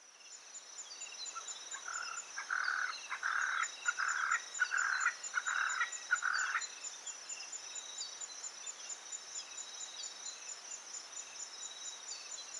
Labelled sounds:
Red-necked Spurfowl (Pternistis afer)
- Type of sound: song
- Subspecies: cranchii
- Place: Mbuela, Kisantu, Bas-Congo, Congo (Democratic Republic)
- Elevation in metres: 550
- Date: 2017-03-26 07:30